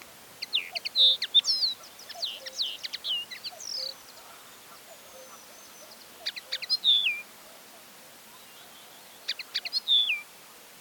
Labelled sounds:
Common Linnet (Linaria cannabina)
- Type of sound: song
- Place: De Zoom - Kalmthoutse Heide (near Essen), Antwerpen, Vlaanderen, Belgium
- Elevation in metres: 20
- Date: 2019-05-12 00:00